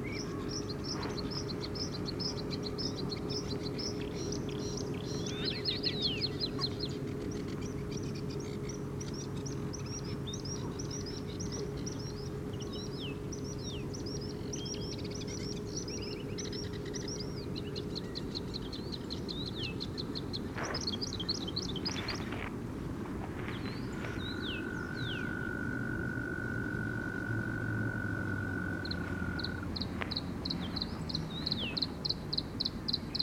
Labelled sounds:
Bluethroat (Luscinia svecica)
- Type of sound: song